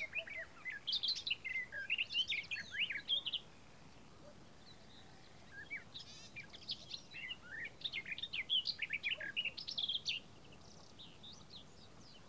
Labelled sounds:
Garden Warbler (Sylvia borin)
- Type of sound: song